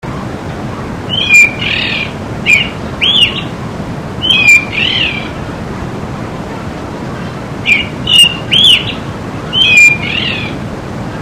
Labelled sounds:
Austral Thrush (Turdus falcklandii)
- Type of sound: song
- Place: Macul, Region Metropolitana de Santiago., Chile
- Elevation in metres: 600
- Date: 2003-11-16 00:03